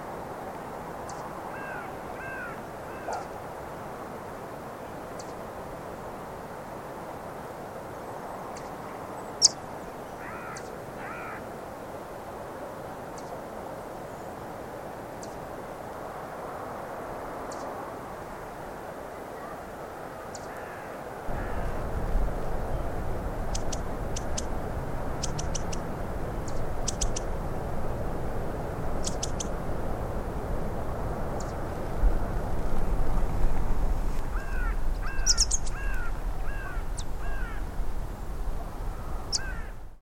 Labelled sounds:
Zitting Cisticola (Cisticola juncidis)
- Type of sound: call